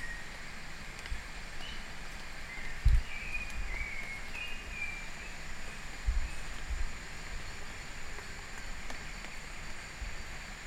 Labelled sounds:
Black-faced Antthrush (Formicarius analis)
- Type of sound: song